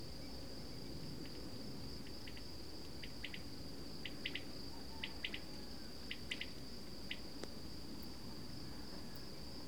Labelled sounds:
Common Quail (Coturnix coturnix)
- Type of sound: song
- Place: Arrondissement de Carpentras (near Mazan), Vaucluse, Provence-Alpes-Côte d'Azur, France
- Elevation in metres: 200
- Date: 2023-07-28 05:30